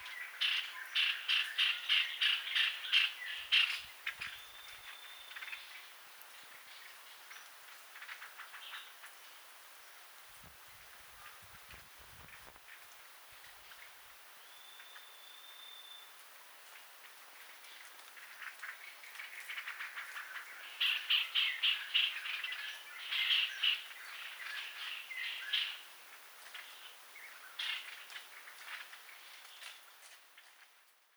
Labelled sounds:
Placid Greenbul (Phyllastrephus placidus)
- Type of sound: call